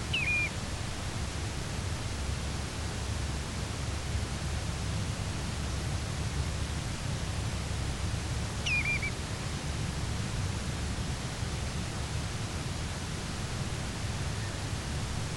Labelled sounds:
Common Redshank (Tringa totanus)
- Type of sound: nocturnal flight call